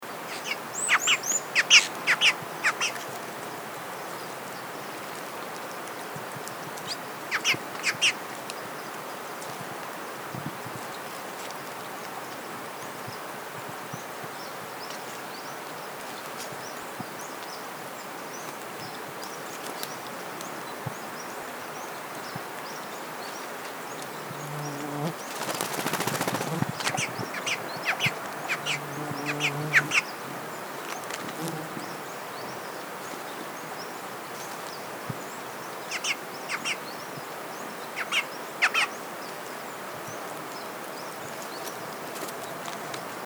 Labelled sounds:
Golden-backed Mountain Tanager (Cnemathraupis aureodorsalis)
- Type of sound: song?, wing whirs
- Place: Bosque Unchog, Huanuco, Peru
- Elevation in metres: 3480
- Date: 2013-09-14 09:15
- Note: Vocalizations (song?) and wing whirs from one bird of a pair